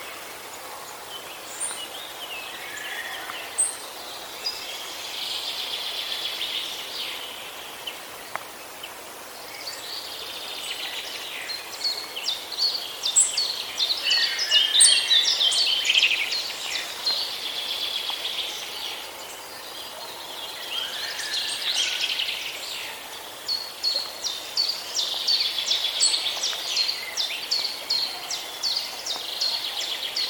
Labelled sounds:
Short-toed Treecreeper (Certhia brachydactyla)
- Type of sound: call